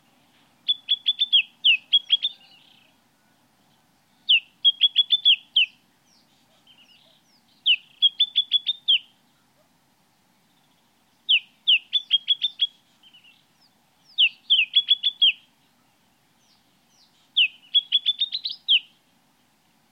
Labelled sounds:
Scarlet-chested Sunbird (Chalcomitra senegalensis)
- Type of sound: call, song
- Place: Kisongo, Arusha, Tanzania
- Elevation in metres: 1400
- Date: 2011-11-24 07:00
- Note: Dry country, farmland, zoom H4n, Rode Videomic, bird seen, no playback